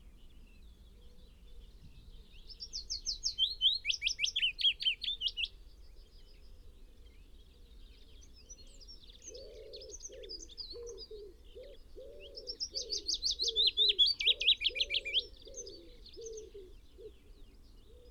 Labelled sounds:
Willow Warbler (Phylloscopus trochilus)
- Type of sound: song